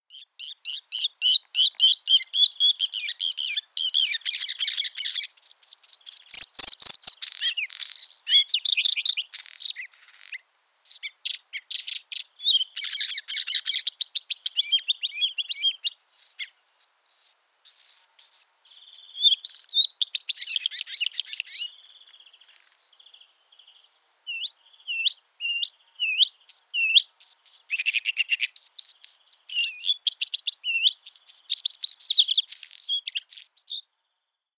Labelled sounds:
Bluethroat (Luscinia svecica)
- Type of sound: song
- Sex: male
- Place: Træna, Nordland, Norway
- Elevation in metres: 0
- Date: 2015-05-25 08:30